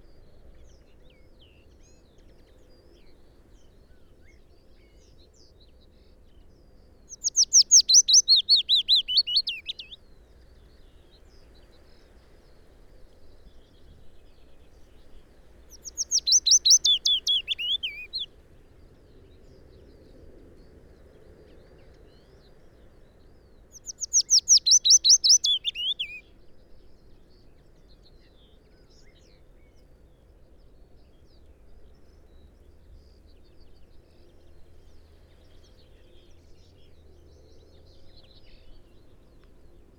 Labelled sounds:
Willow Warbler (Phylloscopus trochilus)
- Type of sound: song